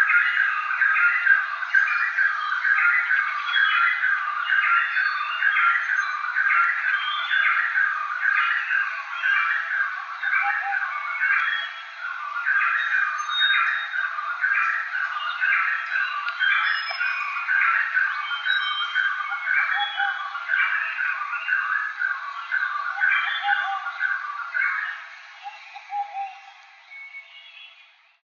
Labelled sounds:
Black-breasted Wood Quail (Odontophorus leucolaemus)